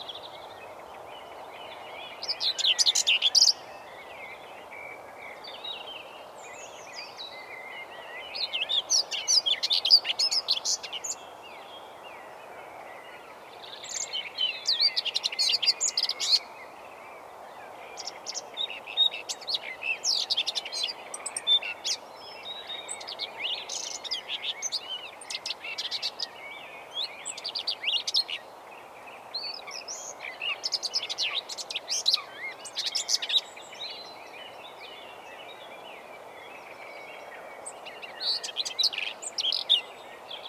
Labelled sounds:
Common Whitethroat (Curruca communis)